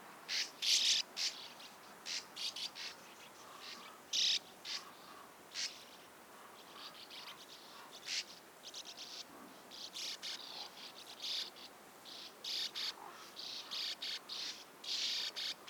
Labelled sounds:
Sand Martin (Riparia riparia)